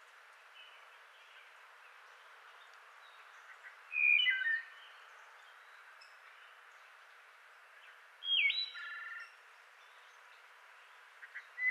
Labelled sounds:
Wood Thrush (Hylocichla mustelina)
- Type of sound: song